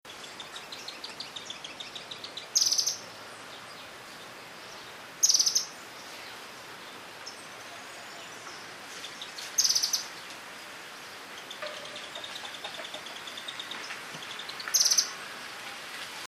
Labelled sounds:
White-crested Tyrannulet (Serpophaga subcristata)
- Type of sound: song
- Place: Viçosa, Minas Gerais, Brazil
- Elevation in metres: 800
- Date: 2012-08-26 08:30